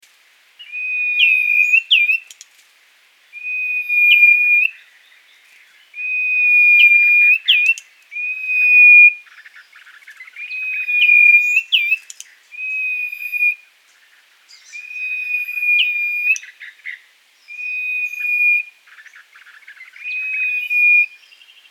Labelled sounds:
Winifred's Warbler (Scepomycter winifredae)
- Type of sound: call, duet, song
- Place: Uluguru Mts, nr Bunduki, Morogoro Region, Tanzania
- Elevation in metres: 1450
- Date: 2017-10-14 09:04